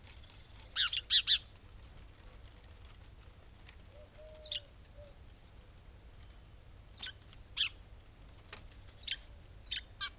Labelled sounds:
House Sparrow (Passer domesticus)
- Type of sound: call